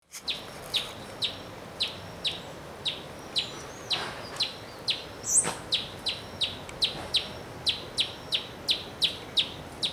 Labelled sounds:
Brazilian Tanager (Ramphocelus bresilia)
- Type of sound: call
- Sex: male
- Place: Pontal do Paraná, Paraná, Brazil
- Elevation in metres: 0
- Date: 2016-10-23 18:00